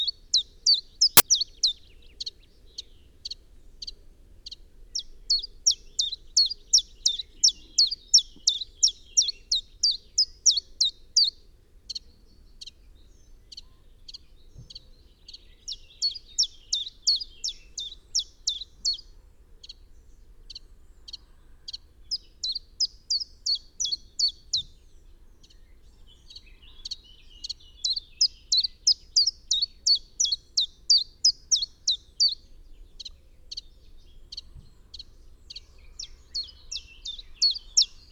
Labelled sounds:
Common Chiffchaff (Phylloscopus collybita)
- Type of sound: call, song
- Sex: male
- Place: Ryedale District (near Helperthorpe), North Yorkshire, England, United Kingdom
- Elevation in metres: 80
- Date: 2013-06-29 07:06
- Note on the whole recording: Chiffchaff call and song ... not filtered ... parabolic ... blip at 0.3